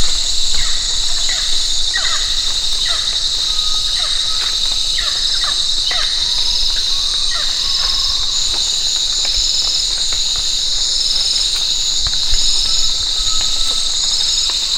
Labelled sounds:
Southern Mealy Amazon (Amazona farinosa)
- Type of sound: song
- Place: Amazonas, La Pedrera, Resguardo Indígena de Camaritagua, Colombia
- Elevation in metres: 110
- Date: 2017-05-07 08:00